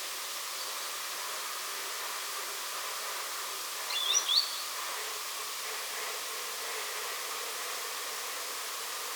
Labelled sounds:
Green Sandpiper (Tringa ochropus)
- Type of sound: nocturnal flight call
- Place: Premià de Mar, Spain
- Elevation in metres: 0
- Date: 2021-07-05 05:00